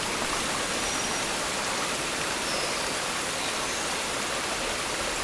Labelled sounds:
White-crowned Forktail (Enicurus leschenaulti)
- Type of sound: call
- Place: Meru Betiri National Park Java, Indonesia
- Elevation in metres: 15
- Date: 2017-09-09 06:30